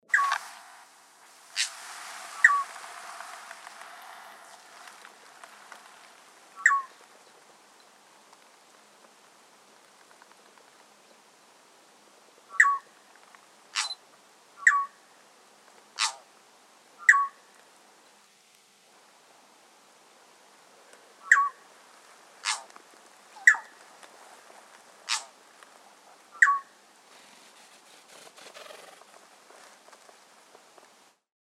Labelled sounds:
New Zealand Bellbird (Anthornis melanura)
- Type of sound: alarm call, call
- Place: Mount Cook National Park, Mackenzie District, Canterbury, New Zealand
- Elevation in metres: 800
- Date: 2018-07-11 10:00